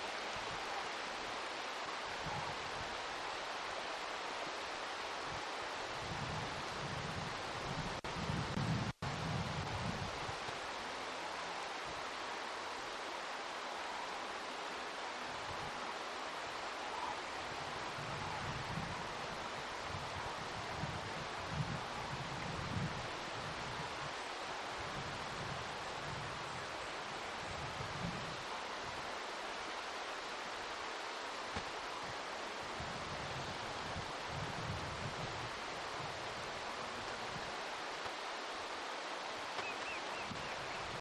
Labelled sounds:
Sandhill Crane (Antigone canadensis)
- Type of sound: call